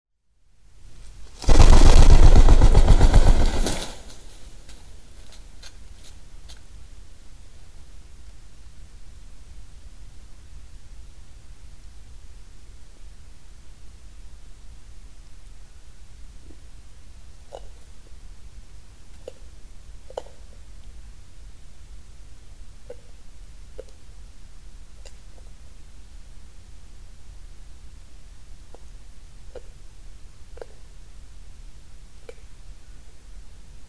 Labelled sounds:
Western Capercaillie (Tetrao urogallus)
- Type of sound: call, flight call
- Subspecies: urogallus
- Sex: male
- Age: adult
- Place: Gmina Augustów (near Augustów), Augustów County, Podlaskie Voivodeship, Poland
- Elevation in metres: 120
- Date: 2023-02-24 00:00